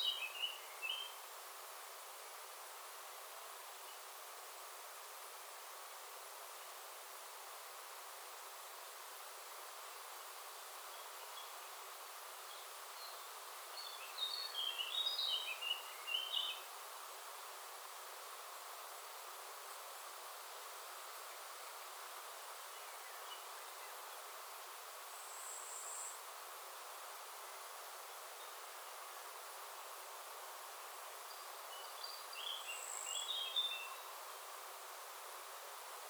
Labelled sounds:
Eurasian Blackcap (Sylvia atricapilla)